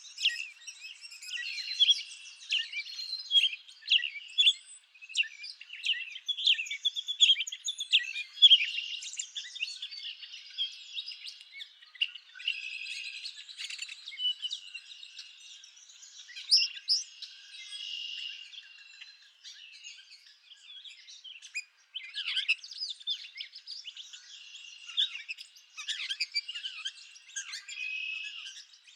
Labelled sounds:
Grey Catbird (Dumetella carolinensis)